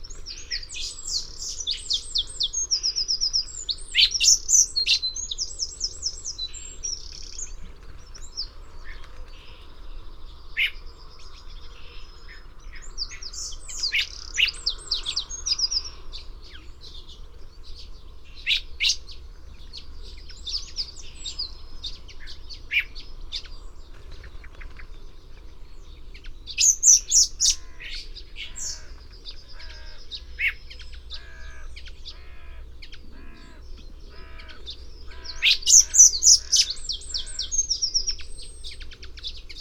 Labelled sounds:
Common Blackbird (Turdus merula)
- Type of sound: call